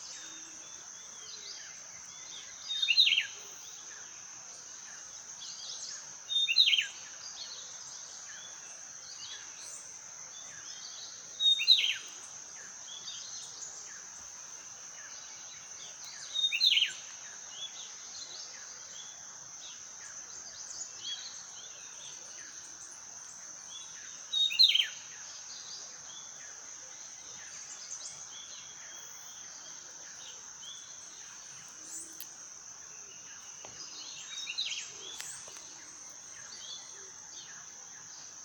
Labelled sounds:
Rufous-breasted Wren (Pheugopedius rutilus)
- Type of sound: song